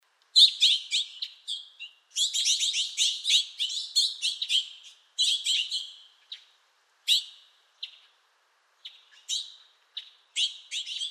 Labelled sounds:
Mexican Jay (Aphelocoma wollweberi)
- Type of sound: call
- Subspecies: wollweberi
- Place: Mesa El Campanero, Yécora, Sonora, Mexico
- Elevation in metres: 2000
- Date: 2018-07-30 09:19
- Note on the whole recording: flock of five at medium height in pines, Hepatic Tanager upset with them